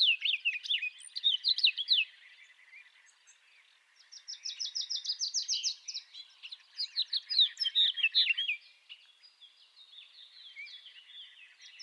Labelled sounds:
House Finch (Haemorhous mexicanus)